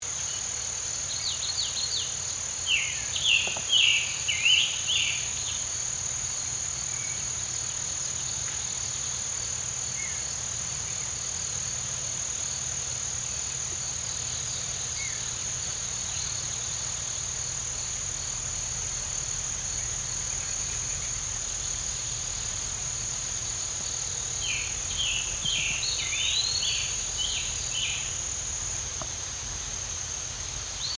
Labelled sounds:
Scarlet Tanager (Piranga olivacea)
- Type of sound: song
- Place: Tama (near Burlington), Des Moines, Iowa, United States
- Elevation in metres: 220
- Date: 2018-07-25 10:00
- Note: About 150ft away in deciduous forest. Seen after recording